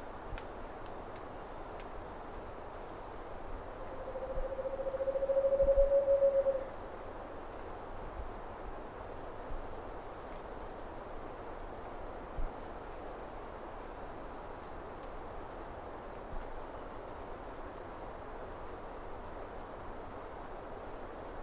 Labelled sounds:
Scaled Antpitta (Grallaria guatimalensis)
- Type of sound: song